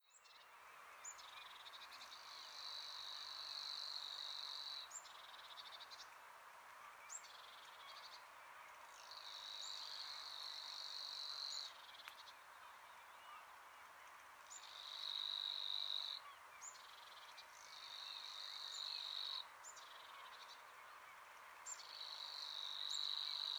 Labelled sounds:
Savi's Warbler (Locustella luscinioides)
- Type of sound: song
- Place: Västra Götalands län, Sweden
- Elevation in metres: 0
- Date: 2019-04-28 19:10
- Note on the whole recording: Recorded with iPhone. High-pass filter applied to get rid of noise from traffic